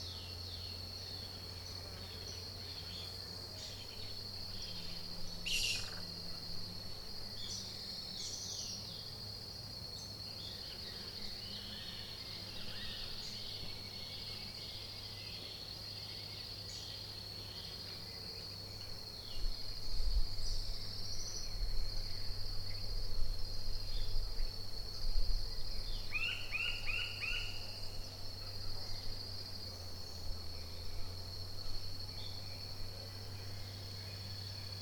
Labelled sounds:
Helmeted Woodpecker (Celeus galeatus)
- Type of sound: song